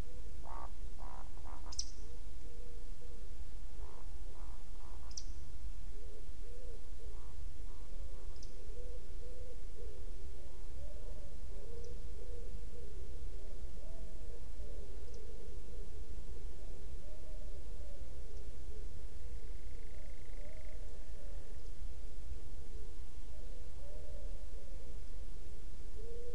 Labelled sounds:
Eurasian Woodcock (Scolopax rusticola)